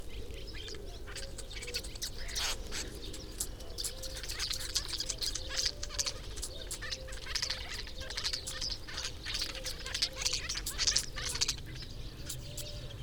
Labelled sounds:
Common Starling (Sturnus vulgaris)
- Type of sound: call
- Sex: female, male
- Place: Ryedale District (near Helperthorpe), North Yorkshire, England, United Kingdom
- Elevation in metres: 80
- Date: 2011-08-21 07:13
- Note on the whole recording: Starling calls ... not filtered ... parabolic ... small flock